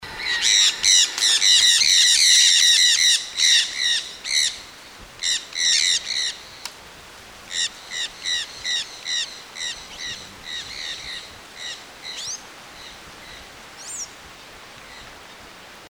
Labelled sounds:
Sulphur-breasted Parakeet (Aratinga maculata)
- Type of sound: flight call
- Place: Almeirim/Pará, Brazil
- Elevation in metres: 103
- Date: 2009-10-28 15:30